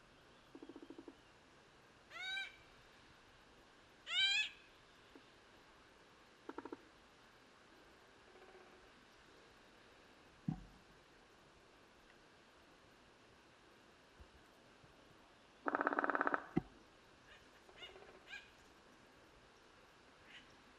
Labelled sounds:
Acorn Woodpecker (Melanerpes formicivorus)